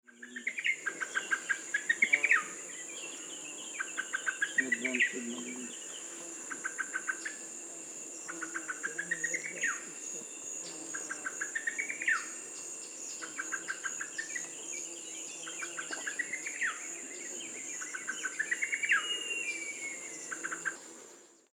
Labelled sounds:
Little Greenbul (Eurillas virens)
- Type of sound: call
- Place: Ankasa NR, Ghana
- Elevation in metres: 100
- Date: 2017-11-08 09:20